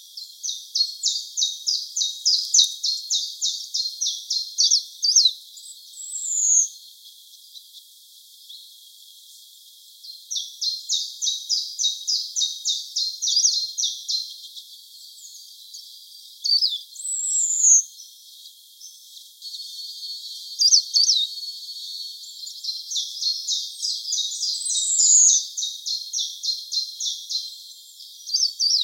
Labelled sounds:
Hume's Leaf Warbler (Phylloscopus humei)